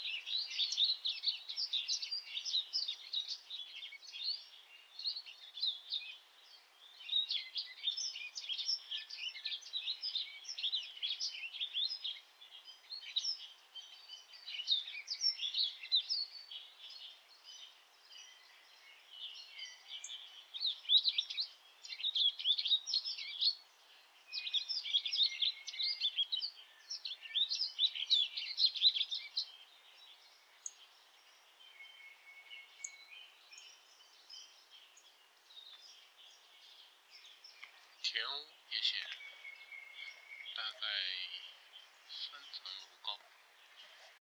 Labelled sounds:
Rustic Bunting (Emberiza rustica)
- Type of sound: song